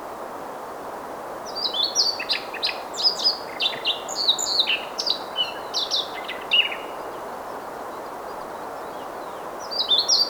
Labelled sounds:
Siberian Rubythroat (Calliope calliope)
- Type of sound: song